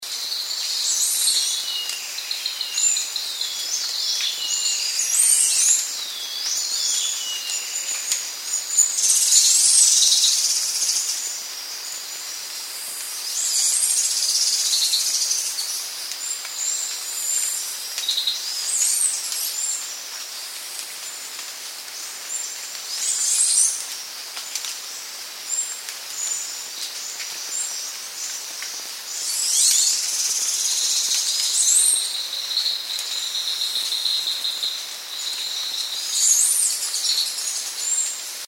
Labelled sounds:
Olive-backed Tanager (Mitrospingus oleagineus)
- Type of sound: call
- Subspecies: obscuripectus
- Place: La Escalera, Sierra de Lema, Bolívar, Venezuela
- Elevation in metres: 1100
- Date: 2005-10-22 06:00